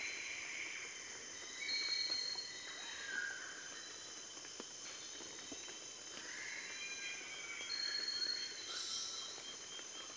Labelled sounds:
Standardwing (Semioptera wallacii)
- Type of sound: song